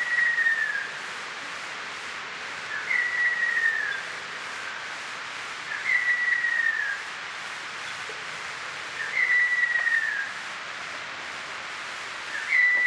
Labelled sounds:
Cinnamon Attila (Attila cinnamomeus)
- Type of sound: call